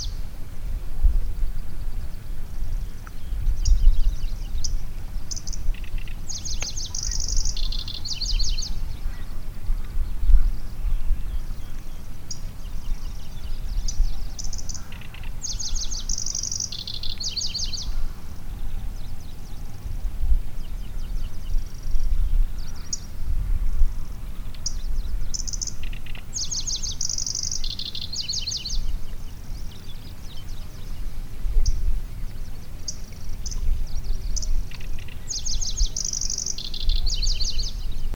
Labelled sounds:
Pallas's Grasshopper Warbler (Helopsaltes certhiola)
- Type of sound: song